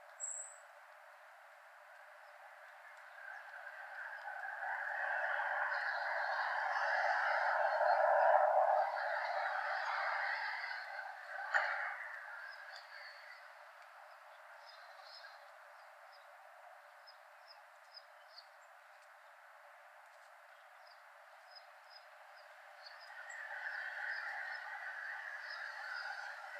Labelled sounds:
Eurasian Tree Sparrow (Passer montanus)